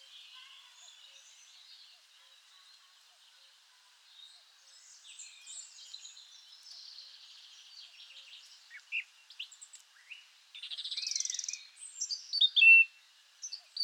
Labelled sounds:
Song Thrush (Turdus philomelos)